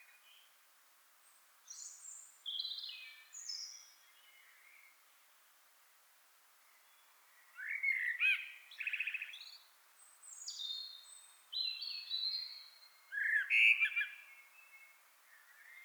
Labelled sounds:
Common Blackbird (Turdus merula)
- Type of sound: dawn song